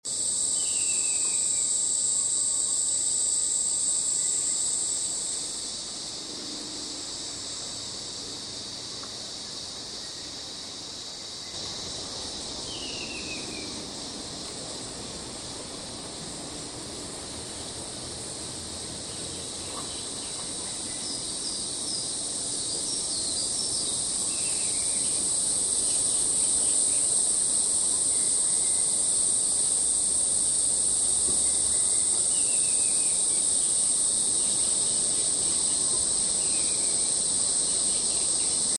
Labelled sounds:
Little Bronze Cuckoo (Chrysococcyx minutillus)
- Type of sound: call
- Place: Cassowary House, Kuranda, Queensland, Australia
- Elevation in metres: 360
- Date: 2014-01-31 12:30
- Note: The usual contact call, to my ears identical in both Little Bronze and Gould's Bronze-Cuckoo; this is actually a Gould's, the only one to occur in the rainforest here and formerly known as subspecies russatus. The trilled song is much the same also and I agree with lumping them in Little